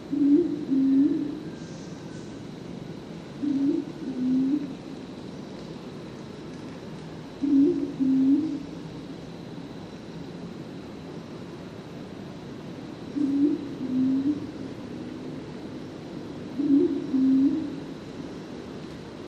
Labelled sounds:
Dark-backed Imperial Pigeon (Ducula lacernulata)
- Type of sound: song